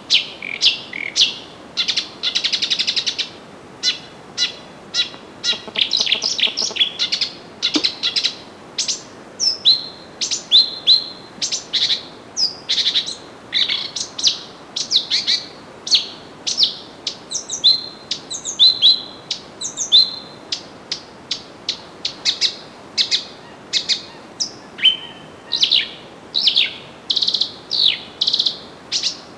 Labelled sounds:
Marsh Warbler (Acrocephalus palustris)
- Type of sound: song